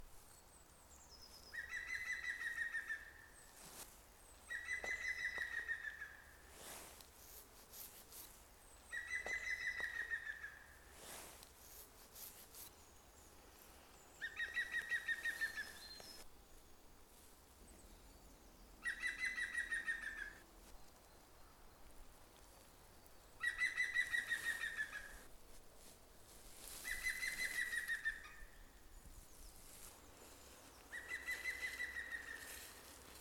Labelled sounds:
European Green Woodpecker (Picus viridis)
- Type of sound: song
- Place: Varde, Varde Municipality, Region of Southern Denmark, Denmark
- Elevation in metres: 20
- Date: 2021-02-28 14:00
- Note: Recording compilation of the same bird, same day